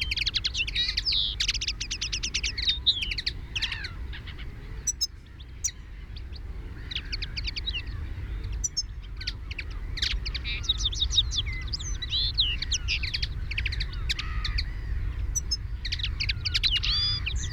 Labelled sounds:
Common Linnet (Linaria cannabina)